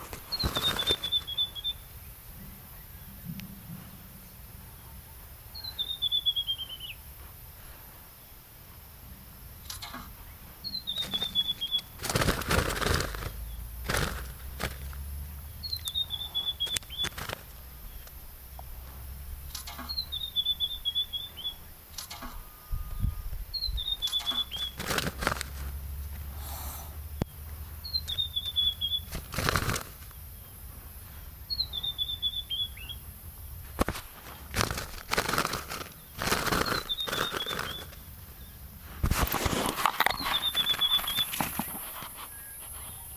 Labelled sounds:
White-browed Scrub Robin (Cercotrichas leucophrys)
- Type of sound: call
- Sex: male
- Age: adult
- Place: Hwiti Mountain, Haernertsburg, Limpopo, South Africa
- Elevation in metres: 1800
- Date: 2021-11-29 07:00